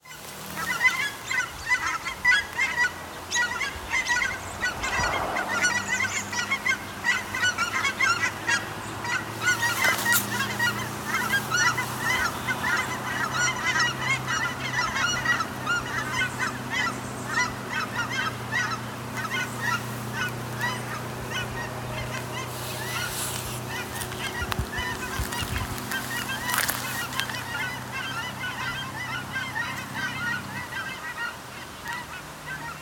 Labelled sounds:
Cackling Goose (Branta hutchinsii)
- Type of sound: flight call
- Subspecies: minima
- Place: Port Townsend, Jefferson County, Washington, United States
- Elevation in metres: 10
- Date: 2020-09-28 09:30
- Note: flock passing overhead